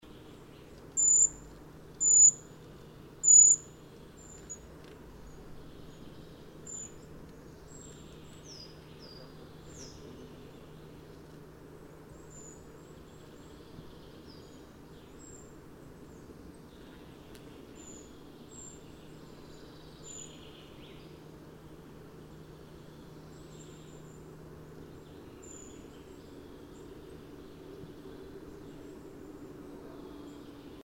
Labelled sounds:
Eurasian Treecreeper (Certhia familiaris)
- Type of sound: call
- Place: Montagagne, Ariège, Occitanie, France
- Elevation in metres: 1100
- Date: 2019-07-19 10:00